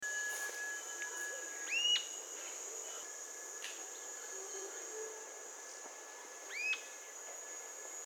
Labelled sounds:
Bluish-fronted Jacamar (Galbula cyanescens)
- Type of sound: call
- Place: Along hellish road between Bellavista and Plataforma, San Martin, Peru
- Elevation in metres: 850
- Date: 2013-09-20 13:12
- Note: Near small village X (where we had lunch, for your information!). Interval between two calls originally 15 secs. High-pass under 300Hz and volume increased